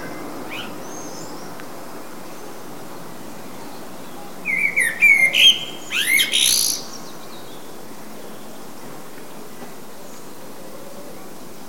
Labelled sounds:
Common Blackbird (Turdus merula)
- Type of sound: song